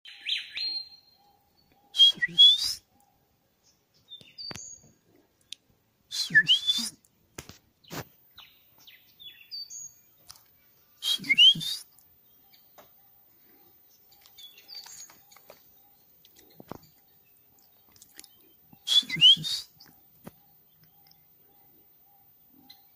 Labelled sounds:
Brown Thornbill (Acanthiza pusilla)
- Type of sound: call, song
- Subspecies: pusilla
- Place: Faulconbridge, Blue Mountains City Council, New South Wales, Australia
- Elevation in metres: 480
- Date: 2018-10-08 07:21